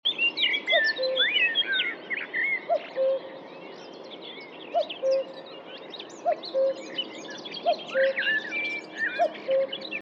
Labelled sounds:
Common Cuckoo (Cuculus canorus)
- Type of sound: song
- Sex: male
- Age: adult
- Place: Hulkesteinse Bos, Zeewolde, Netherlands
- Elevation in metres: 0
- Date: 2010-05-15